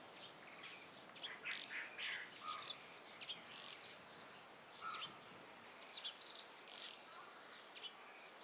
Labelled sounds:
Taiga Flycatcher (Ficedula albicilla)
- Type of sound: call
- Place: Bagan temples, Myanmar
- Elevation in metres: 80
- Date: 2020-03-09 11:27